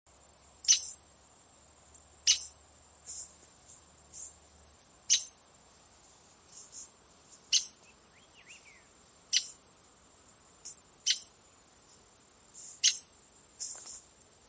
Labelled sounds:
Hairy Woodpecker (Leuconotopicus villosus)
- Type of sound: call
- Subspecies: sanctorum
- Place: Chigtón, Huixtán, Chiapas, Mexico
- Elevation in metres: 2100
- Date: 2022-05-20 11:50